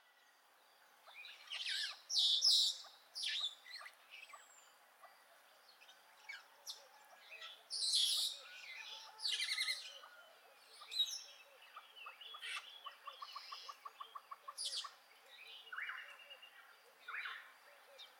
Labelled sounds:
Senegal Parrot (Poicephalus senegalus)
- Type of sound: call
- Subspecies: senegalus
- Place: Dassilam Serere, Fatick, Senegal
- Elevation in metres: 10
- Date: 2019-12-26 07:00